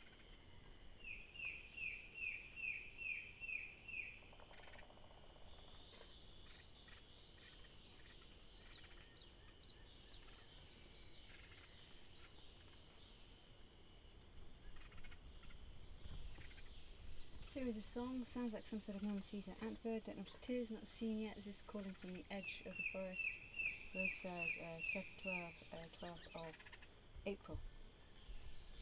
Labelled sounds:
Black-headed Antbird (Percnostola rufifrons)
- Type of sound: song